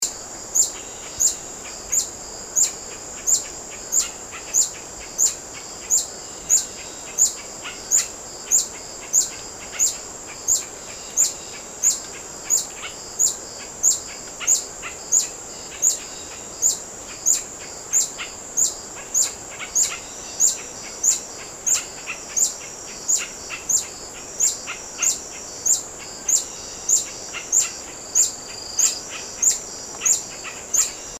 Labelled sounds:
White-bearded Hermit (Phaethornis hispidus)
- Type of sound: song
- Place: Amazonia Lodge, Peru
- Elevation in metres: 500
- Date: 2011-07-27